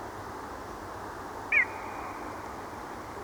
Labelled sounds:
Little Bittern (Ixobrychus minutus)
- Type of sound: nocturnal flight call
- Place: Forêt de Sénart (near Montgeron), Essonne, Île-de-France, France
- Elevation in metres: 90
- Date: 2021-05-09 00:10